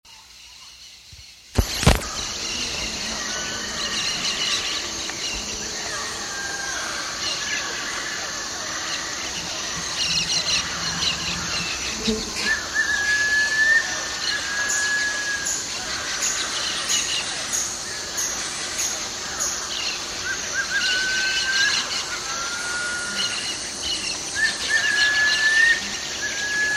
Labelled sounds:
Western Striolated Puffbird (Nystalus obamai)
- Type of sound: song
- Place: Manu Wildlife Centre, Madre de Dios, Peru
- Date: 2000-08-16 7:24